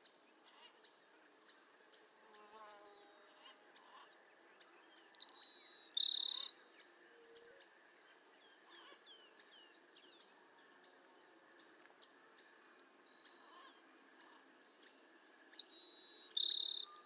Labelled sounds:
Grassland Sparrow (Ammodramus humeralis)
- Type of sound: song